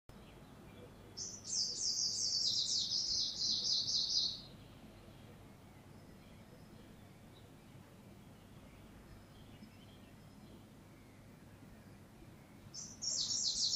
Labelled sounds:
Greenish Warbler (Phylloscopus trochiloides)
- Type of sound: song
- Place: Dahme-Spreewald (near Heidesee), Brandenburg, Germany
- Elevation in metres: 40
- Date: 2015-06-17 04:30